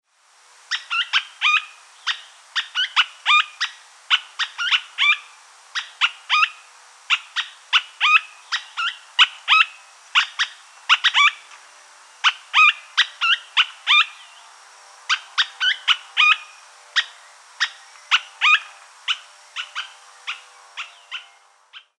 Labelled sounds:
White-eyed Foliage-gleaner (Automolus leucophthalmus)
- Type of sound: song
- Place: PN Iguazu-Macuco, Misiones, Argentina